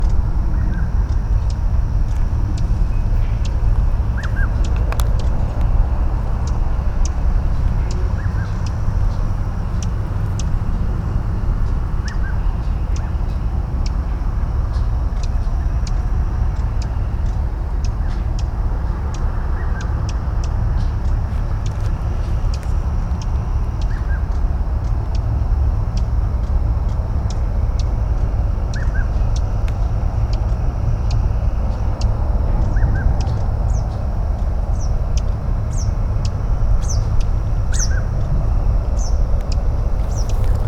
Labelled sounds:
Dusky Warbler (Phylloscopus fuscatus)
- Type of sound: call
- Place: Gongliao District, New Taipei City, Taiwan
- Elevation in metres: 10
- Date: 2023-01-07 09:31